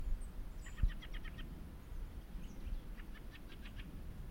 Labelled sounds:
Fieldfare (Turdus pilaris)
- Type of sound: alarm call
- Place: Saint-Gènes-Champespe, Puy-de-Dôme, Auvergne-Rhône-Alpes, France
- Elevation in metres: 1000
- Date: 2020-09-12 09:30